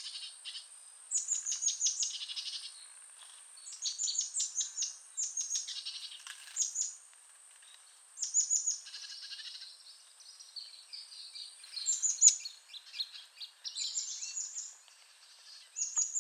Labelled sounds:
Bridled Titmouse (Baeolophus wollweberi)